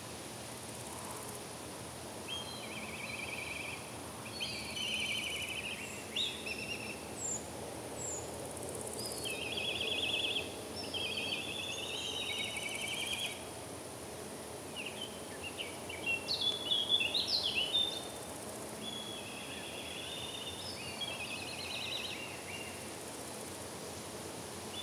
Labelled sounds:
Black Kite (Milvus migrans)
- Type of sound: call